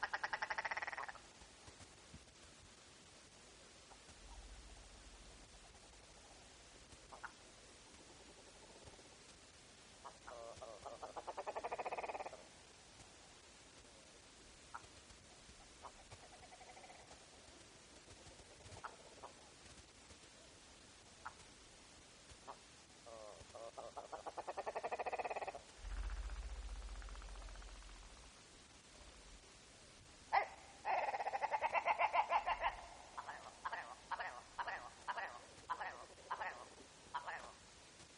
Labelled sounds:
Willow Ptarmigan (Lagopus lagopus)
- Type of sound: call